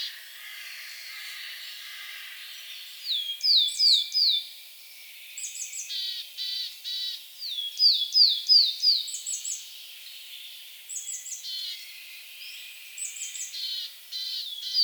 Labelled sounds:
Willow Tit (Poecile montanus)